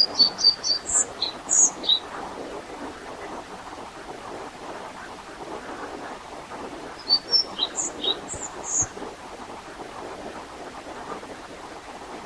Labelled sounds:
Semicollared Flycatcher (Ficedula semitorquata)